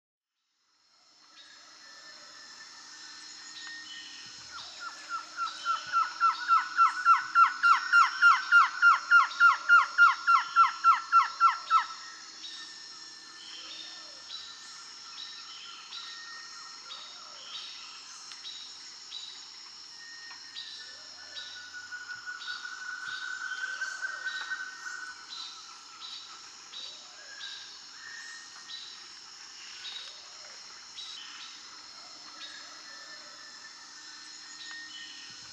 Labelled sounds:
Green-backed Trogon (Trogon viridis)
- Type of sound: song
- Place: Colakreek, Para, Suriname
- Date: 2014-03-22 07:00